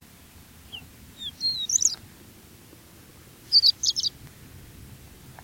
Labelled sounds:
Temminck's Lark (Eremophila bilopha)
- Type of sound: call
- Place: Tagdilt Track, Boumalne du Dades, Morocco
- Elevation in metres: 1600
- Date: 2012-04-30 06:00